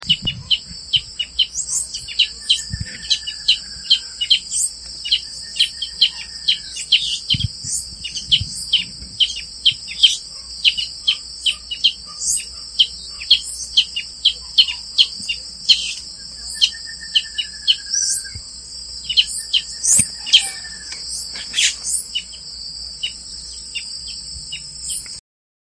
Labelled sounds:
Brazilian Tanager (Ramphocelus bresilia)
- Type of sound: call
- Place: Reserva Ecológica de Guapiaçu, RJ, Brazil
- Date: 2006-06-28 11:00